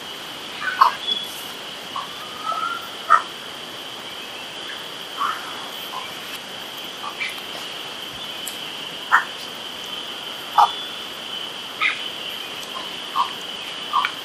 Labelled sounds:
Greater Ani (Crotophaga major)
- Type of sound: song
- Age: adult
- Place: Britânia, Goiás, Brazil
- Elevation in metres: 280
- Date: 2019-10-05 11:00